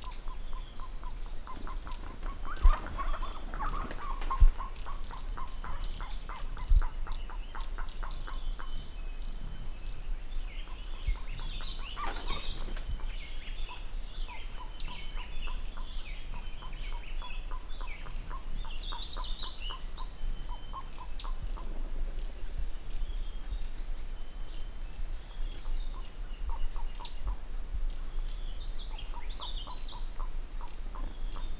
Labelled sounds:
Flavescent Flycatcher (Myiophobus flavicans)
- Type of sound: song